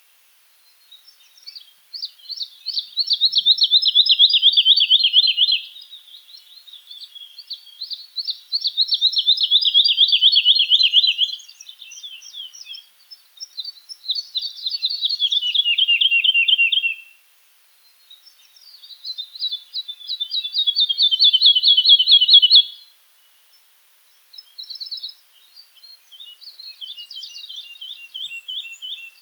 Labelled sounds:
Woodlark (Lullula arborea)
- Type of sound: song
- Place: Tonnetjesdelle, Elspeet, Netherlands
- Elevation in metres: 50
- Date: 2020-05-05 09:01